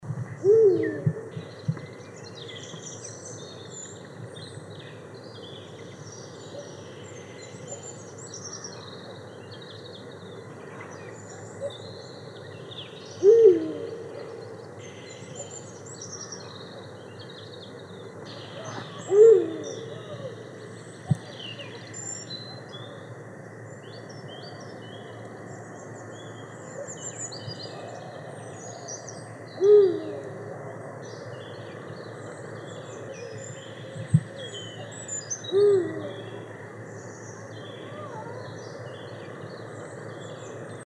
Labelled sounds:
Eurasian Eagle-Owl (Bubo bubo)
- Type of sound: song
- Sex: male
- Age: adult
- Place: Hamert, Looierheide, Wellerlooi, Bergen, Limburg, Netherlands
- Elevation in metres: 20
- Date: 2020-05-09 22:00